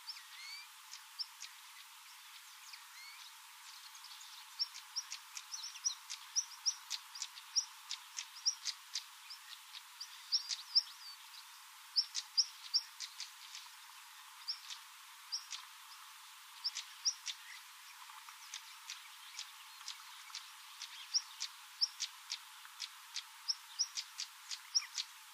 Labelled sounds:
European Stonechat (Saxicola rubicola)